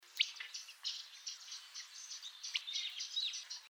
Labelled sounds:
Willow Flycatcher (Empidonax traillii)
- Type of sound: call
- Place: nr Puerto Arista, Chiapas, Mexico
- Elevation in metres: 10
- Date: 2015-03-30 08:28